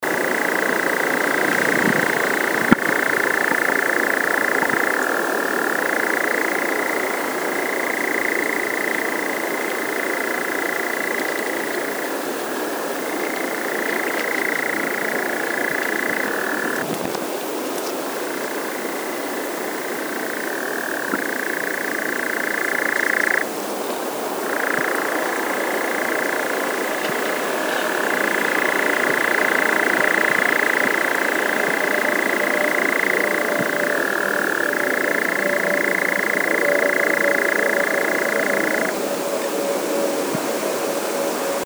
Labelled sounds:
European Nightjar (Caprimulgus europaeus)
- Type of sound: song
- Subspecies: europaeus
- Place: Wealden District (near Chelwood Gate), East Sussex, England, United Kingdom
- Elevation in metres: 180
- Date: 2014-07-14 21:58